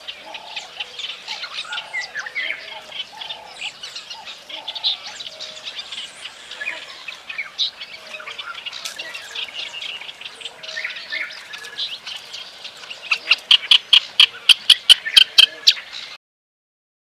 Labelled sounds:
African Reed Warbler (Acrocephalus baeticatus)
- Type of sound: song
- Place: Emthanjeni Local Municipality, Bo-Karoo, Northern Cape, South Africa
- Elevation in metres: 1300
- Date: 2020-10-19 06:00